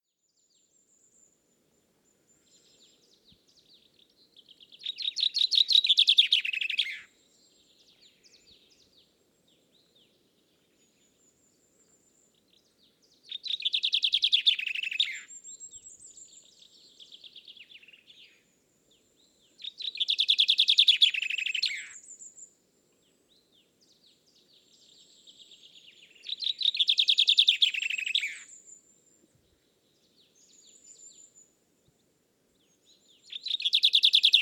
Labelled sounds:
Common Chaffinch (Fringilla coelebs)
- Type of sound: song
- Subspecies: africana
- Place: Oukaimeden, High Atlas, Morocco
- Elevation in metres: 2400
- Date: 2014-03-03 06:45
- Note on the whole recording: gives the typical flight calls (2:07) of this subspecies in the end